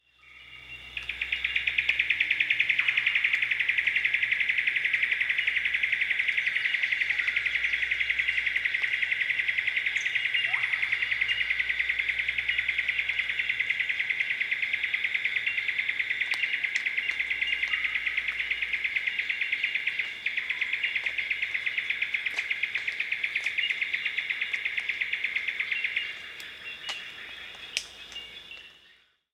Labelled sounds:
Lewin's Honeyeater (Meliphaga lewinii)
- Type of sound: song
- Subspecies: lewinii
- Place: Dharug National Park (near Gunderman), New South Wales, Australia
- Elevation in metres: 220
- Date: 2015-03-20 08:00
- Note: Longer variation of song